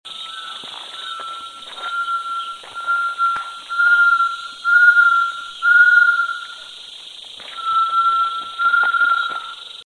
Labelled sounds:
Great Tinamou (Tinamus major)
- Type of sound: song
- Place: Panama Pipeline Road, Colon, Panama
- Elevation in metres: 100
- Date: 2001-05-21